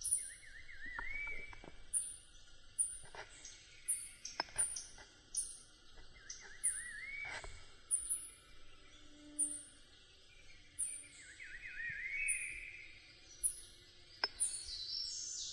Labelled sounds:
Uniform Finch (Haplospiza unicolor)
- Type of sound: call